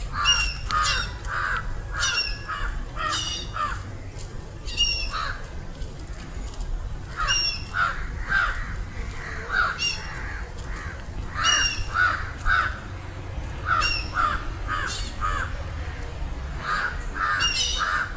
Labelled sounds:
Indian Grey Hornbill (Ocyceros birostris)
- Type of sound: call
- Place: Malappuram, Malappuram, Kerala, India
- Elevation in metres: 50
- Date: 2015-12-05 14:43